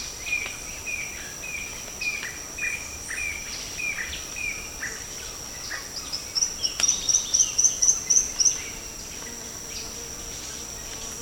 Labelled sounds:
Yellow-throated Antwren (Myrmotherula ambigua)